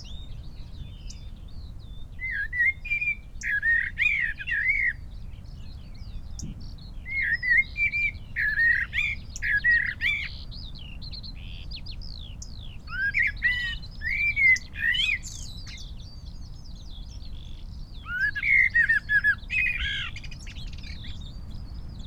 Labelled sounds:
Common Blackbird (Turdus merula)
- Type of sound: song